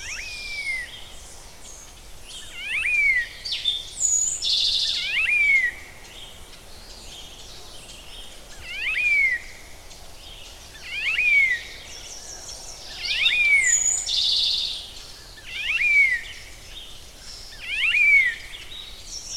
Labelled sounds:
Chestnut-sided Shrike-Vireo (Vireolanius melitophrys)
- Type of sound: song